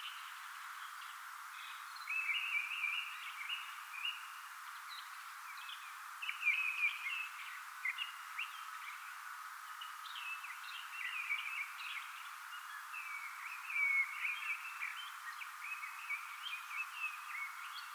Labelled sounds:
Song Thrush (Turdus philomelos)
- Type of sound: song